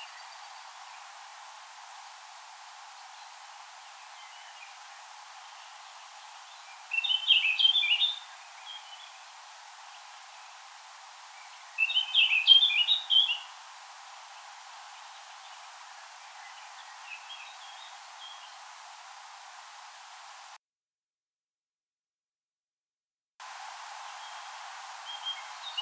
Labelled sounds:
Eurasian Blackcap (Sylvia atricapilla)
- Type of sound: song